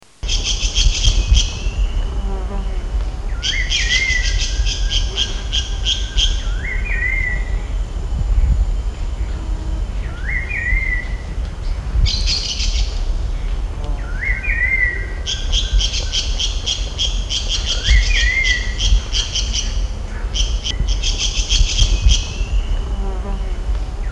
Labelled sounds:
Golden-winged Parakeet (Brotogeris chrysoptera)
- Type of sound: call, song
- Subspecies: solimoensis
- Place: Anavilhanas Archipelago, Amazonas, Brazil
- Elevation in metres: 10
- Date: 1996-11-18 08:30